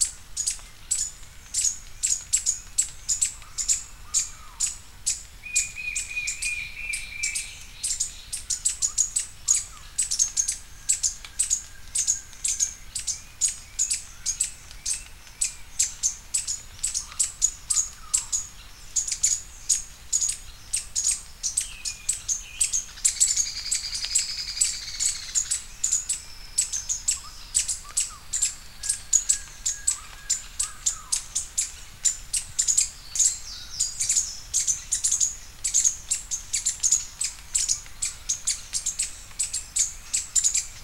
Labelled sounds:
Olive Spinetail (Cranioleuca obsoleta)
- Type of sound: call